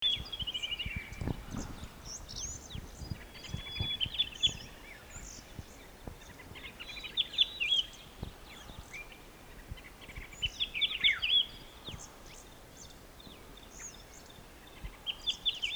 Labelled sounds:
Chestnut-vented Warbler (Curruca subcoerulea)
- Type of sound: call
- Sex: male, uncertain
- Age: adult
- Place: Olea hills, outside town, Jagersfontein, Free State, South Africa
- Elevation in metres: 1500
- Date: 2021-10-23 06:30